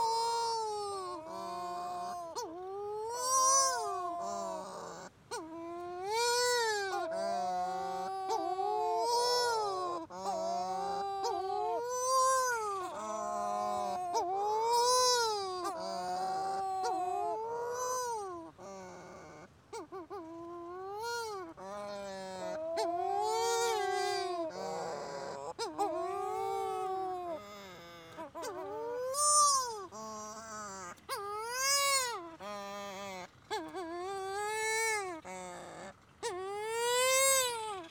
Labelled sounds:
Wedge-tailed Shearwater (Ardenna pacifica)
- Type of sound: call